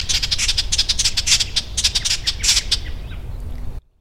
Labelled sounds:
Grey-barred Wren (Campylorhynchus megalopterus)
- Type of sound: song
- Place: La Venta, Mexico City, Mexico
- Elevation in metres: 2700
- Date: 2009-05-02